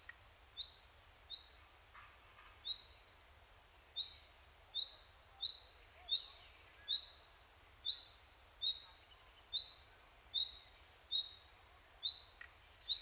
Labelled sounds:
Common Nightingale (Luscinia megarhynchos)
- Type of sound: call